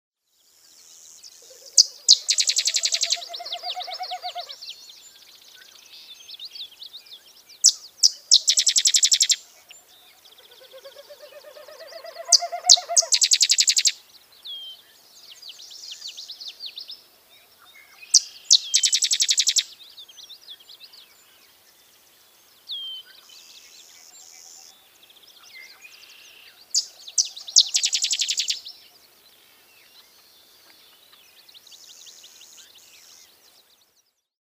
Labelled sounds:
Sedge Wren (Cistothorus stellaris)
- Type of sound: song
- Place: Agassiz NWR, Minnesota, United States
- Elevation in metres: 340
- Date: 2011-05-29 10:06